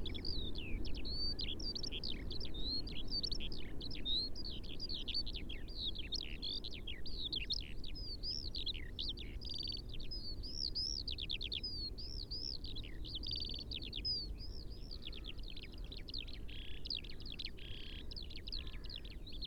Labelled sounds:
Eurasian Skylark (Alauda arvensis)
- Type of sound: song